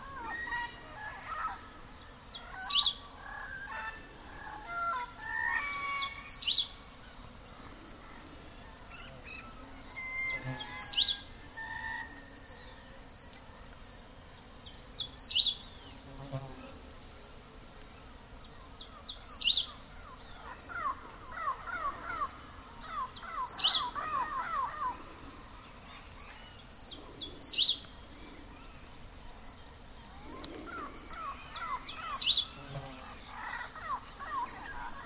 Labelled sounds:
Wedge-tailed Grass Finch (Emberizoides herbicola)
- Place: Bonfim, Bonfim, Roraima, Brazil
- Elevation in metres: 90
- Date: 2017-07-30 08:30